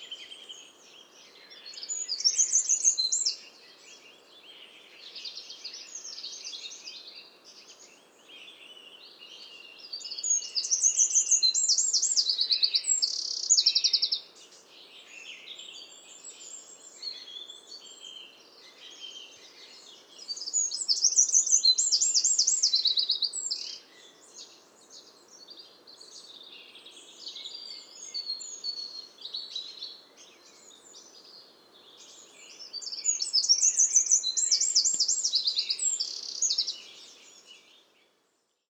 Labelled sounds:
Eurasian Wren (Troglodytes troglodytes)
- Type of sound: song
- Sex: male
- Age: adult
- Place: Valle del Liebana, Spain
- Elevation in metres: 800
- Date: 2024-03-12 13:30
- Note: Bird singing, perched on an oak branch